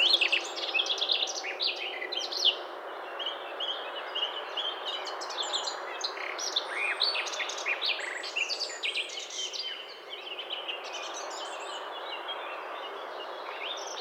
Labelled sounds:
Garden Warbler (Sylvia borin)
- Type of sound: song